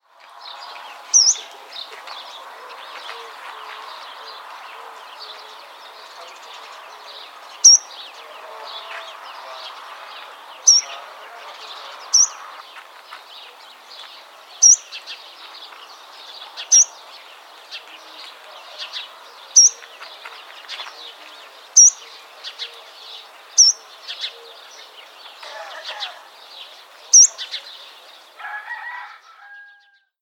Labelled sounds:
Yellow-browed Warbler (Phylloscopus inornatus)
- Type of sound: call
- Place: Taourta, Morocco
- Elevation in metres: 0
- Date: 2019-02-26 09:00
- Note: Recording equipment: Olympus LS-12 + Sennheiser ME66